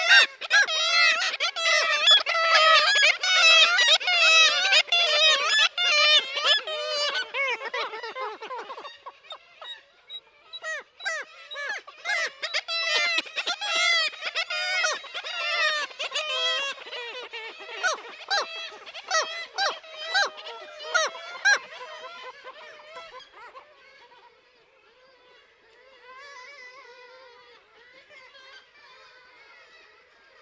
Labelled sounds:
Black-legged Kittiwake (Rissa tridactyla)
- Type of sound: call